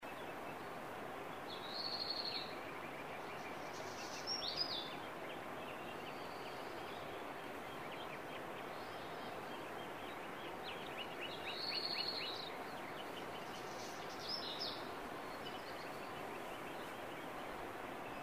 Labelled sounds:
Black Redstart (Phoenicurus ochruros)
- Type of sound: song
- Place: Hecho, Spain
- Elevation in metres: 821
- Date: 2011-05-06 07:00